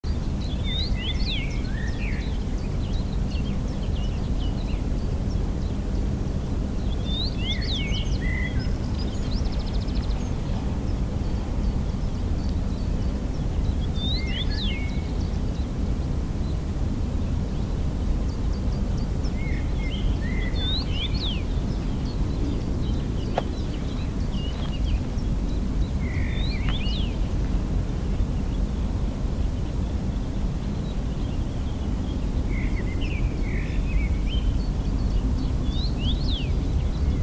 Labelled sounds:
Common Rosefinch (Carpodacus erythrinus)
- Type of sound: song
- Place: Kruibeke, Oost-Vlaanderen, Vlaanderen, Belgium
- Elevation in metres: 0
- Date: 2016-05-25 19:00